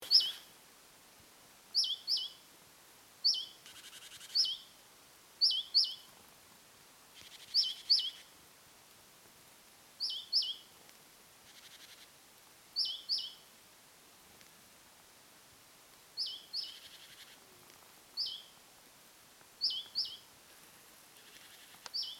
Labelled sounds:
Great Tit (Parus major)
- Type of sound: song
- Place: Torgu Parish, Saaremaa, Estonia
- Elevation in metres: 10
- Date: 2015-02-28 17:30